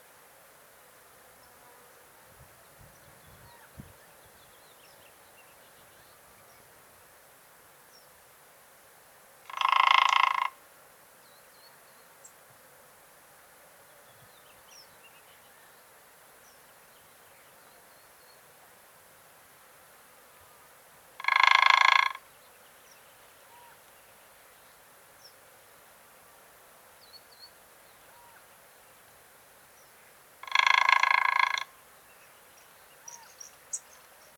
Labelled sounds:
Ladder-backed Woodpecker (Dryobates scalaris)
- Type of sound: drumming